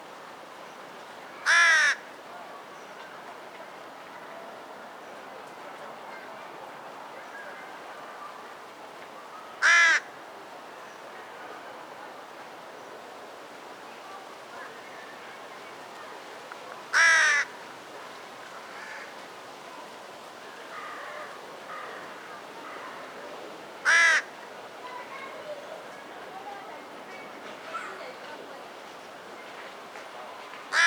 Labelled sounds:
Carrion Crow (Corvus corone)
- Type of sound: call
- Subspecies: corone
- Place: Jardin des Plantes, Paris, Île-de-France, France
- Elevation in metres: 40
- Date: 2019-05-20 17:00
- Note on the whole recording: Bird with a broken wing (dubbed 'Vic') sat in a tree in a public park and calling for no discernible reason. At some point Vic looked straight at the recordist, but they did not seem to be begging. Vic complained for more than 30min, with some pauses for hopping from branch to branch. Series of caws at 00h01m41s and 00h01m51s are from another crow sat nearby. Background noise: children playing, passers-by, police sirens Distance: 2-5m Equipment: Tascam DR-100mkIII + Sennheiser ME66/K6 + Rycote Windjammer Edits: -12dB high-pass filter at 500Hz